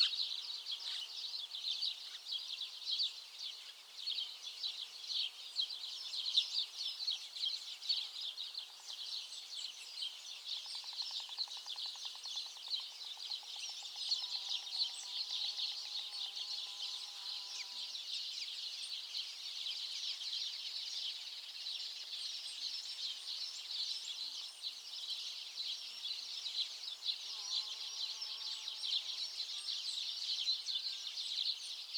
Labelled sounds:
Spanish Sparrow (Passer hispaniolensis)